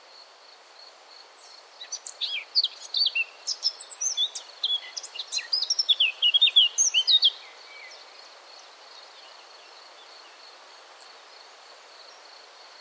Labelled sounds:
Eurasian Blackcap (Sylvia atricapilla)
- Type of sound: song